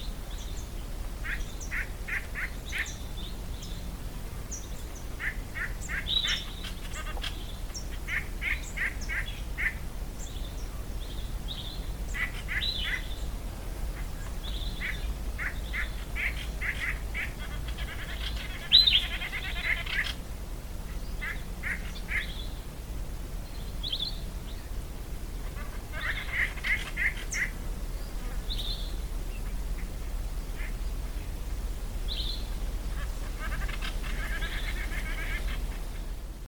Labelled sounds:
Terrestrial Brownbul (Phyllastrephus terrestris)
- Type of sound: call